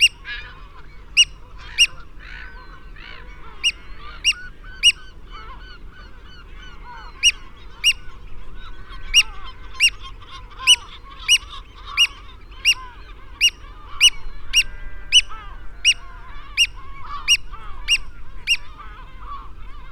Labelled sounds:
Eurasian Oystercatcher (Haematopus ostralegus)